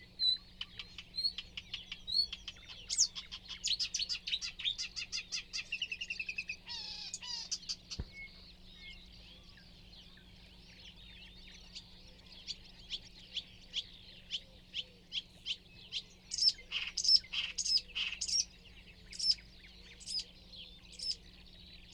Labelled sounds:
Marsh Warbler (Acrocephalus palustris)
- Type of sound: song